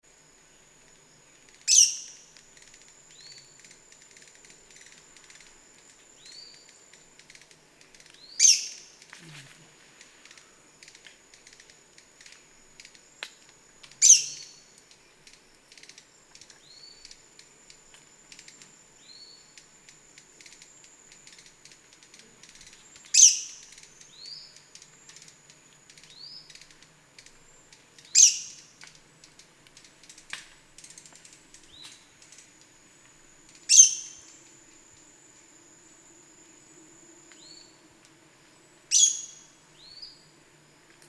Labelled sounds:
Rufous-rumped Foliage-gleaner (Philydor erythrocercum)
- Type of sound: chamado
- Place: Ramal dos Índios - Carajás, Parauapebas-PA, Pará, Brazil
- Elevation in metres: 650
- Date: 2017-04-05 11:15